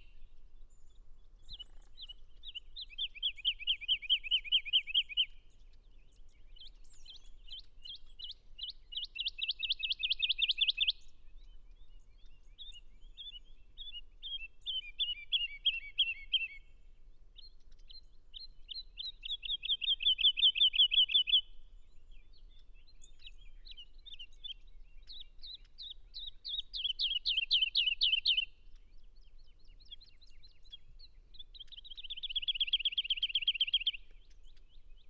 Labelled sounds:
Woodlark (Lullula arborea)
- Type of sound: song